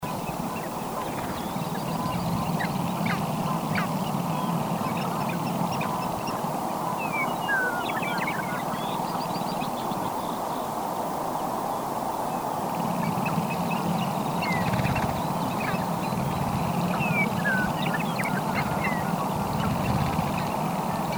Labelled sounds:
Sharp-tailed Grouse (Tympanuchus phasianellus)
- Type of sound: display at lek
- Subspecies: columbianus
- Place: Hayden, CO, about 9 km NE, United States
- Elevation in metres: 2125
- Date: 2009-04-19 06:31
- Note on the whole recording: Display from lek at dawn. Birds were about 50m from mic, but hidden just over hilltop. Several flying in and out of lek area. Low drumming is made mechanically by legs